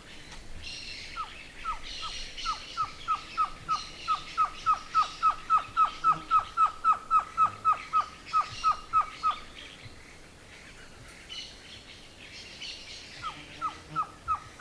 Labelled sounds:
Green-backed Trogon (Trogon viridis)